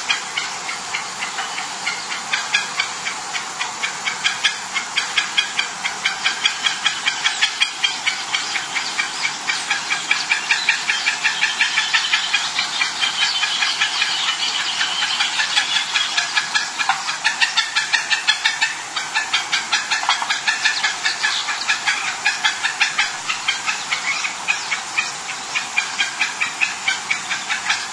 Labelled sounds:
Grey-cowled Wood Rail (Aramides cajaneus)
- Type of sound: call